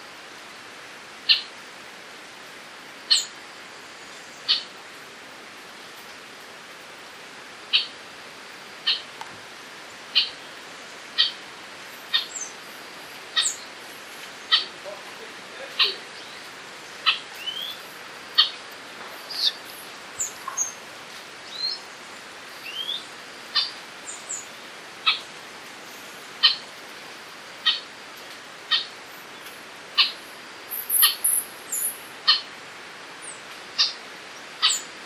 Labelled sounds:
Planalto Foliage-gleaner (Syndactyla dimidiata)
- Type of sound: song